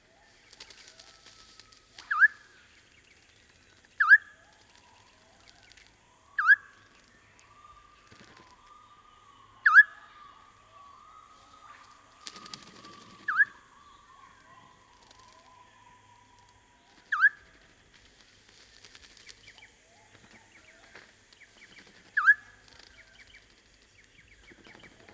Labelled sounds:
Little Friarbird (Philemon citreogularis)
- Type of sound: call